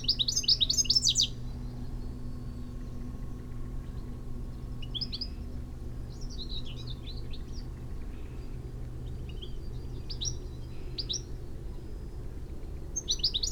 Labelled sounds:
European Goldfinch (Carduelis carduelis)